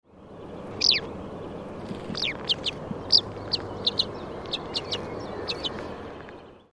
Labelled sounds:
Tawny Pipit (Anthus campestris)
- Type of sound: flight call
- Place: Viernheimer Heide, Germany
- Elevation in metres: 97
- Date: 2011-04-21 14:30
- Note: male bird flushed from roadside